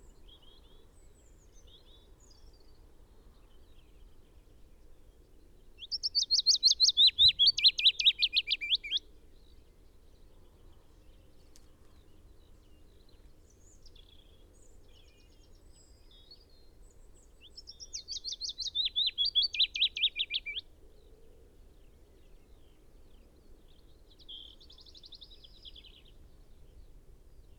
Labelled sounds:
Willow Warbler (Phylloscopus trochilus)
- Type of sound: song